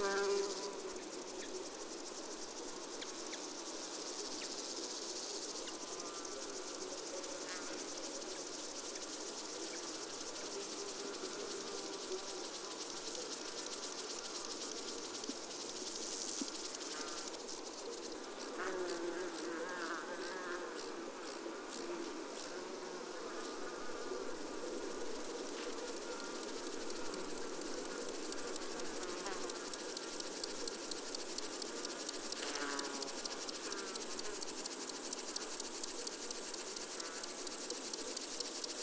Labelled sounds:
Chorthippus apricarius
- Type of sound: calling song